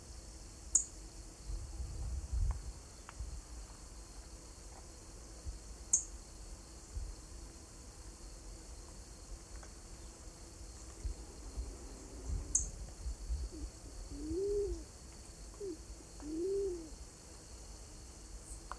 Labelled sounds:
Slate-throated Whitestart (Myioborus miniatus)
- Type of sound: call